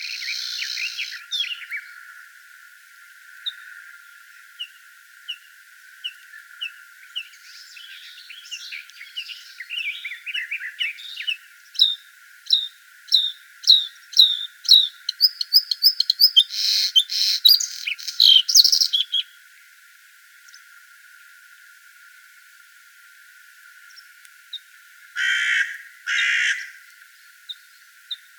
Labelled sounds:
Bluethroat (Luscinia svecica)
- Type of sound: song